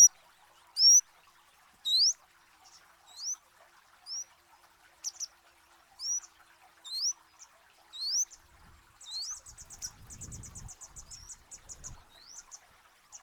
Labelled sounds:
Grey Wagtail (Motacilla cinerea)
- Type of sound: call